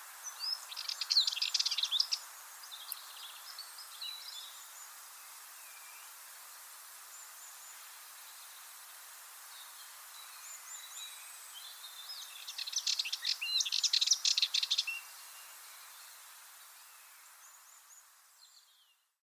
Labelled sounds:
Sardinian Warbler (Curruca melanocephala)